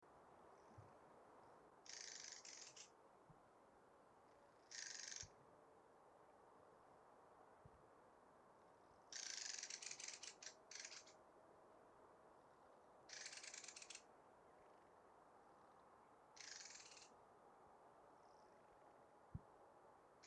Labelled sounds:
Fieldfare (Turdus pilaris)
- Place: Pürgg-Trautenfels (near Trautenfels), Liezen, Steiermark, Austria
- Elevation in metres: 650
- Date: 2022-02-03 16:30